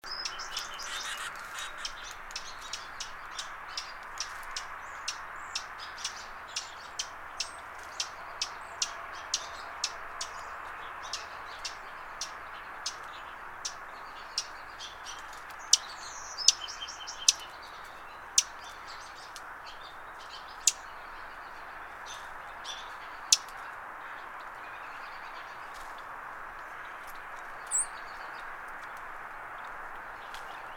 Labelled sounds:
Sooty Fox Sparrow (Passerella unalaschcensis)
- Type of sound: call, flight call
- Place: Swan Lake, Victoria, Vancouver Island, BC, Canada
- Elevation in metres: 3
- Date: 2012-09-23 07:53
- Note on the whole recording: recorded ~3 m away Recorded on a Marantz PMD661 recorder using a Sennheiser ME66 microphone